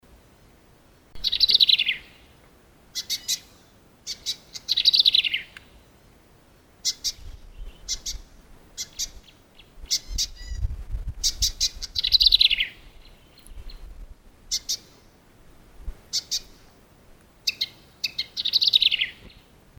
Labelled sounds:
Boran Cisticola (Cisticola bodessa)
- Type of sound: song
- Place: Gibe Gorge, Ethiopia
- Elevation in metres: 1520
- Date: 2011-02-27 11:17